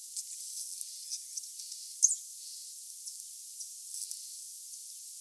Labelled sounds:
Red Warbler (Cardellina rubra)
- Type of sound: call
- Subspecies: rubra
- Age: adult
- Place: Parque las maravillas, Ciudad de México, Mexico
- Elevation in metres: 3000
- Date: 2020-07-25 07:30